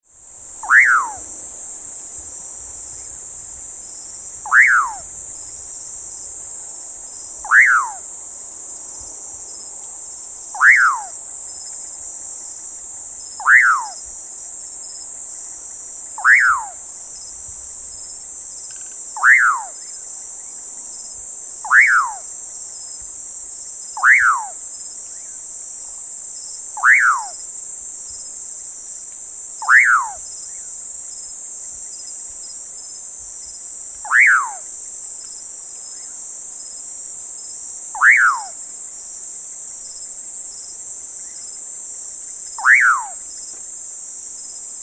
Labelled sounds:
Pauraque (Nyctidromus albicollis)
- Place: Awala-Yalimapo, digue, French Guiana
- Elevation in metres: 1
- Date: 2011-10-14